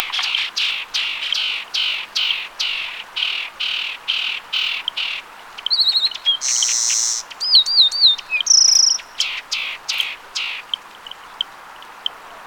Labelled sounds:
Grass Wren (Cistothorus platensis)
- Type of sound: song
- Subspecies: aequatorialis
- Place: Parque Nacional Cajas, Azuay, Ecuador
- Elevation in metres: 3200
- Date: 2010-12-30